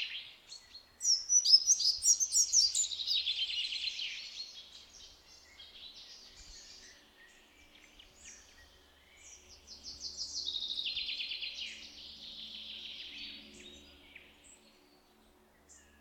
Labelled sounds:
Semicollared Flycatcher (Ficedula semitorquata)
- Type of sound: song